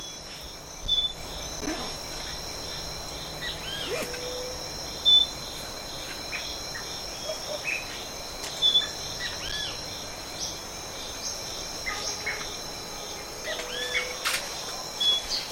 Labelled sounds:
Fiery-capped Manakin (Machaeropterus pyrocephalus)
- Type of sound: song
- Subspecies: pyrocephalus
- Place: Cordillera Escalera, Koepcke's Hermit feeding station, San Martin, Peru
- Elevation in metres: 750
- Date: 2014-05-20 10:30